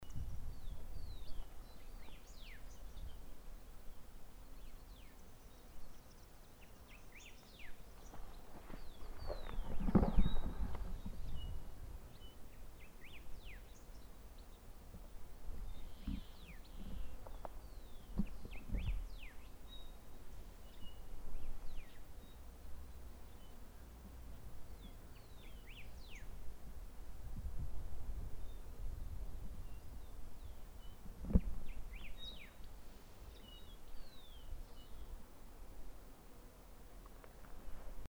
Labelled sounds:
Black-hooded Sierra Finch (Phrygilus atriceps)
- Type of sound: song
- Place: Rio Seco, Yavi, Jujuy, Argentina
- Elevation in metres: 3500
- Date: 2012-02-14 16:00